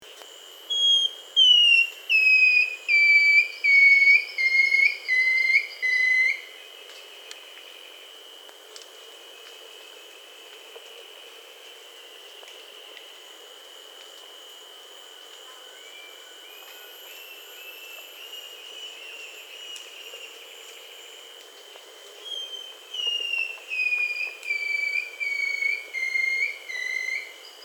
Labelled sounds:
Long-tailed Woodcreeper (Deconychura longicauda)
- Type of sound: song
- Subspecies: pallida
- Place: Cristalino Jungle Lodge, MT, Brazil
- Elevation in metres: 250
- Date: 2009-10-07 09:45